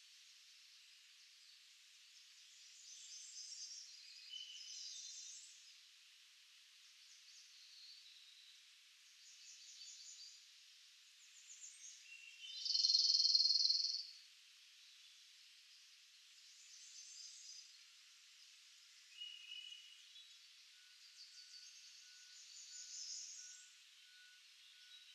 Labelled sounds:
Orange-crowned Warbler (Leiothlypis celata)
- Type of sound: song